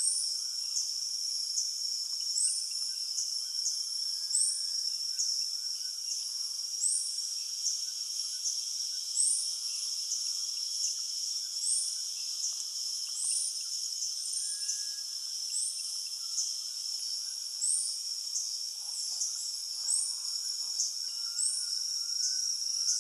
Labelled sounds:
Paradise Tanager (Tangara chilensis)
- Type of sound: dawn song